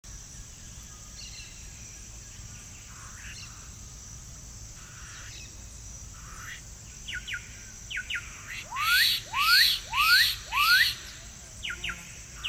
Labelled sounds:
Black-capped Donacobius (Donacobius atricapilla)
- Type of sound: song
- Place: Centro de Investigación y Conservación de Río Los Amigos (CICRA), Peru
- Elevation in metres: 260
- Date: 2018-08-14 07:00